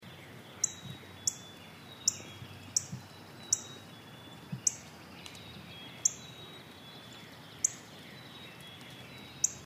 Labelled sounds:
Northern Cardinal (Cardinalis cardinalis)
- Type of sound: call, dawn song
- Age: adult
- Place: Jamestown, Chautauqua County, New York, United States
- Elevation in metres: 460
- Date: 2021-04-17 06:30
- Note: Low Cut Filter Used 100 Hz, Normalized to -3dB. Background Species: Black-capped Chickadee